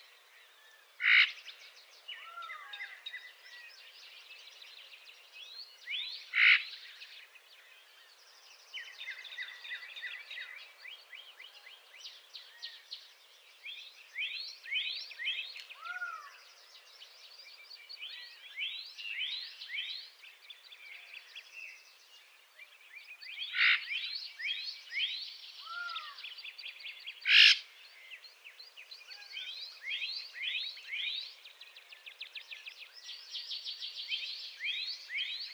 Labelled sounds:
Phainopepla (Phainopepla nitens)
- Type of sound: call